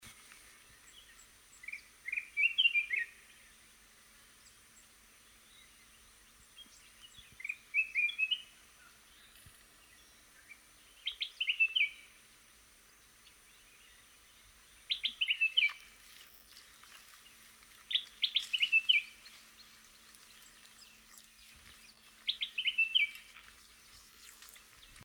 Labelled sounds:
Flame-throated Bulbul (Rubigula gularis)
- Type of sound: song
- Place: Betki-Khandola, North Goa, Goa, India
- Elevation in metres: 50
- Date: 2015-10-25 09:30